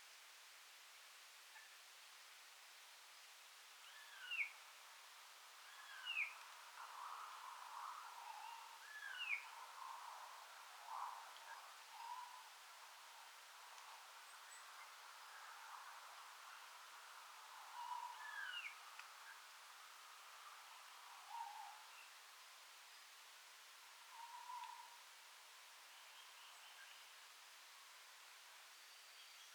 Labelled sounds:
Eurasian Jay (Garrulus glandarius)